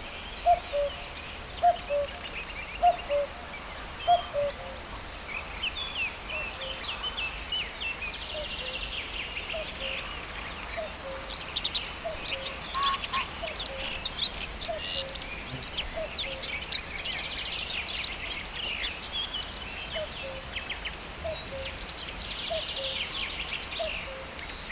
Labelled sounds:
Common Cuckoo (Cuculus canorus)
- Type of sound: song